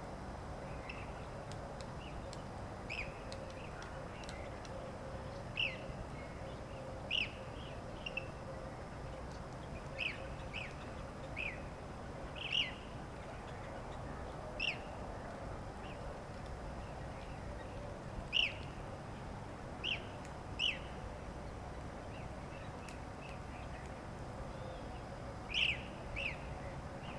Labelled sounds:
Blue-cheeked Bee-eater (Merops persicus)
- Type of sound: call